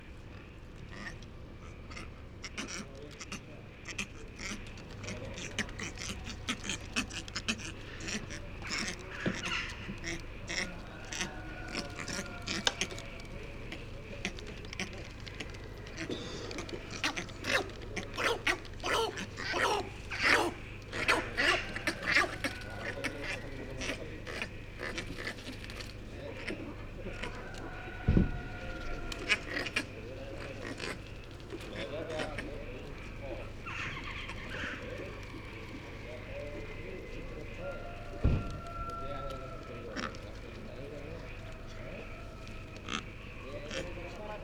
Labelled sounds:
Northern Bald Ibis (Geronticus eremita)
- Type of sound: call
- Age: adult
- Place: Barca de Vejer (near La Barca de Vejer), Cádiz, Andalucía, Spain
- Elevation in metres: 10
- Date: 2022-03-26 06:30
- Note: Breeding colony located in rocks next to a road at dawn